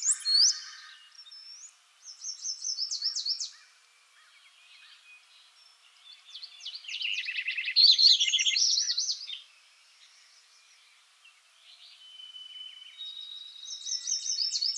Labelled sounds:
Lincoln's Sparrow (Melospiza lincolnii)
- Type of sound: song